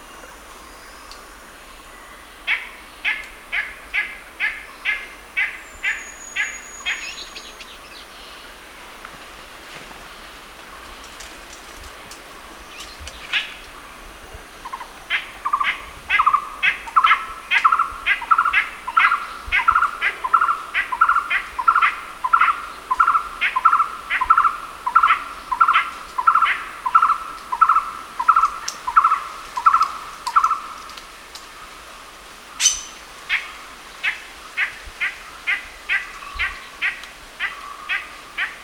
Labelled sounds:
White-throated Bulbul (Alophoixus flaveolus)